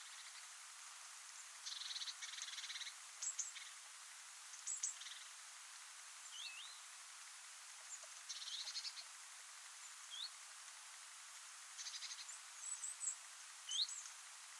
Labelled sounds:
Willow Warbler (Phylloscopus trochilus)
- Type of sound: call